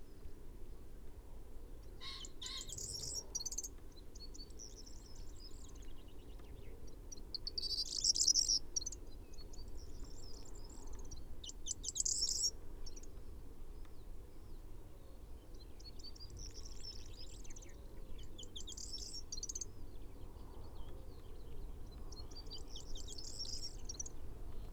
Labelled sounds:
Corn Bunting (Emberiza calandra)
- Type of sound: song
- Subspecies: calandra
- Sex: male
- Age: adult
- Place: Ryedale District (near West Lutton), North Yorkshire, England, United Kingdom
- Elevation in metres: 90
- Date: 2022-04-11 08:16